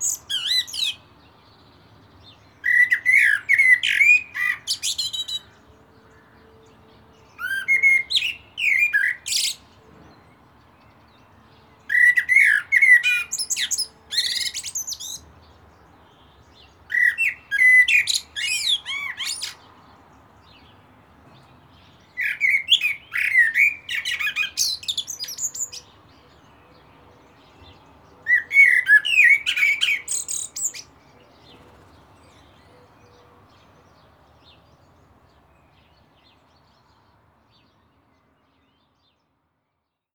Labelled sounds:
Common Blackbird (Turdus merula)
- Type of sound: song